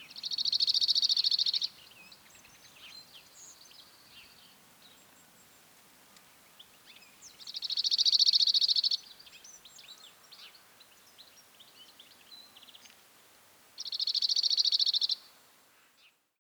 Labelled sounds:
Cirl Bunting (Emberiza cirlus)
- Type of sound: song